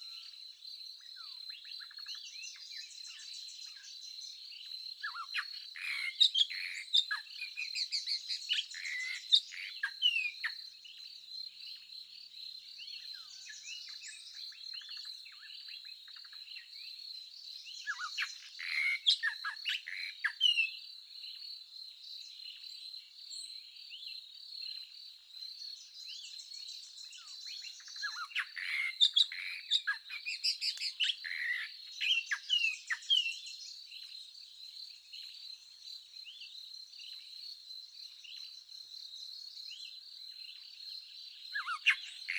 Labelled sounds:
Blue Mockingbird (Melanotis caerulescens)